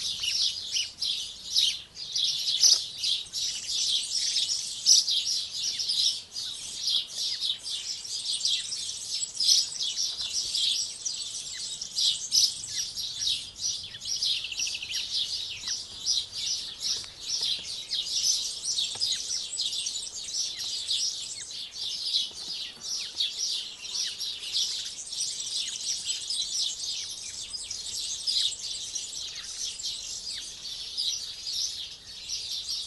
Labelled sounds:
House Sparrow (Passer domesticus)